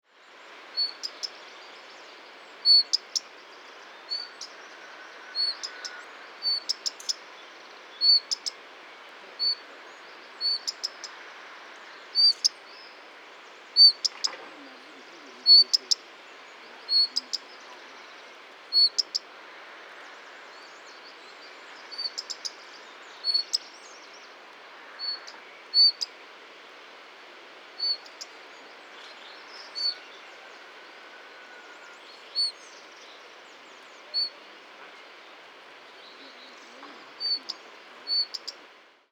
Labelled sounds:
Common Redstart (Phoenicurus phoenicurus)
- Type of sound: alarm call
- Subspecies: samamisicus
- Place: Roodbarak, Iran
- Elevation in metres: 1400
- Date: 2017-04-15 09:40